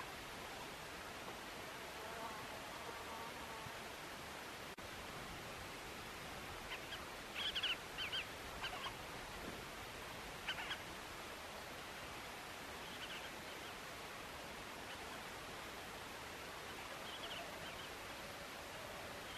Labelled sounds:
Collared Pratincole (Glareola pratincola)